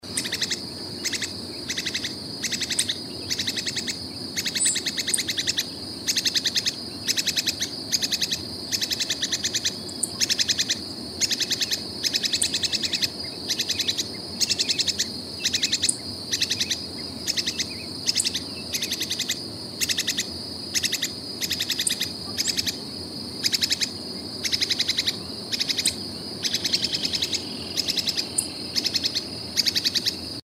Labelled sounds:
Spix's Spinetail (Synallaxis spixi)
- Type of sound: alarm call
- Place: Dique do Furadinho, Cubatão, São Paulo, Brazil
- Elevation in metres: 10
- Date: 2014-05-16 07:30